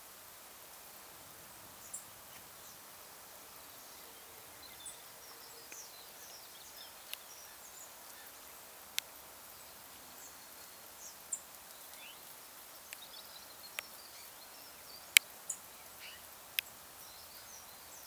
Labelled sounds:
Song Thrush (Turdus philomelos)